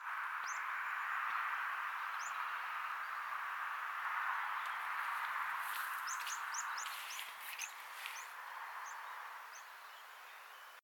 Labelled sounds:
Water Pipit (Anthus spinoletta)
- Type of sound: flight call
- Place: Lammas Lands, Godalming, Surrey, England, United Kingdom
- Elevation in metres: 40
- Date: 2019-12-25 08:00